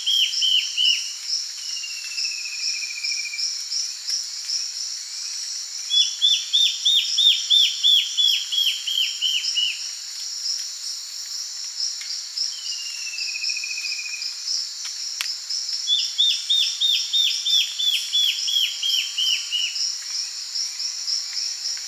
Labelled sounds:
Black-faced Antbird (Myrmoborus myotherinus)
- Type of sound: song